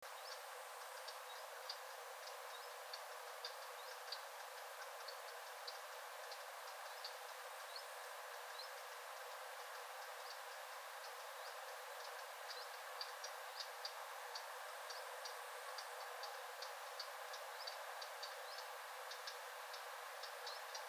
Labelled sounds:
Eurasian Blackcap (Sylvia atricapilla)
- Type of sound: alarm call
- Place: Bobingen / Schwettinger -in Bayern, Germany
- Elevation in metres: 516
- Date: 2018-09-05